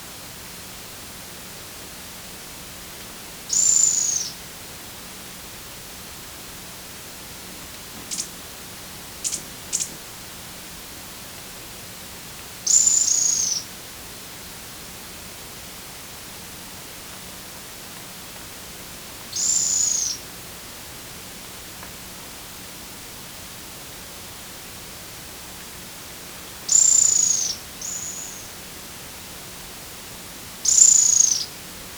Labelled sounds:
Spotted Barbtail (Premnoplex brunnescens)
- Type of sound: song